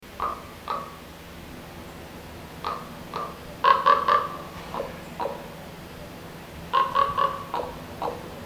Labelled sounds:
Northern Raven (Corvus corax)
- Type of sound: call, flight call
- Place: Furnes, Hosbjor, county of Hedmark, Norway
- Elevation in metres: 550
- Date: 2012-09-27